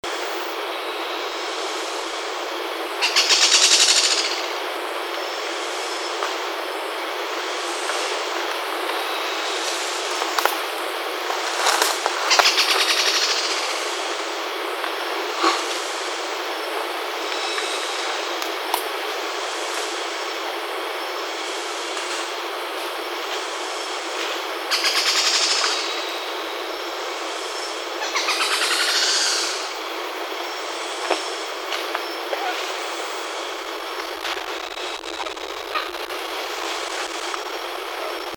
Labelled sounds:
Yellow-billed Malkoha (Rhamphococcyx calyorhynchus)
- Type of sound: call
- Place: Tangkoko Nature Reserve, Sulawesi, Indonesia
- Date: 2004-10-26 17:00